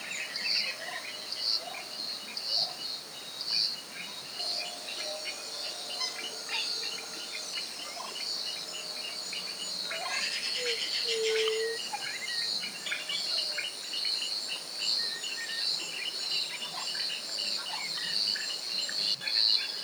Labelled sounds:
Ash-colored Cuckoo (Coccycua cinerea)
- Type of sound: call
- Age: adult
- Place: Inajá, State of Paraná, Brazil
- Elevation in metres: 280
- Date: 2021-10-18 17:30